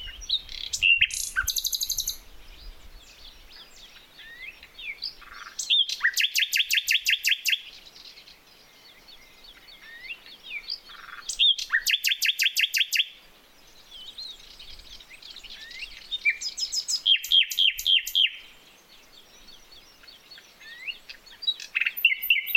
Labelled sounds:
Common Nightingale (Luscinia megarhynchos)
- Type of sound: song